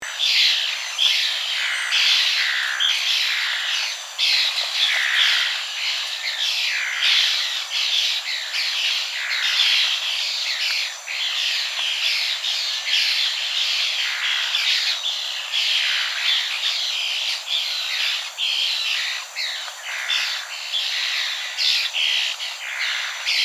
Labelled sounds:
White-plumed Antbird (Pithys albifrons)
- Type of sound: call
- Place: Shaime, Zamora-Chinchipe, Ecuador
- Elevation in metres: 960
- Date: 2007-12-25 13:00
- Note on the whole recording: calls from about fifteen birds at an antswarm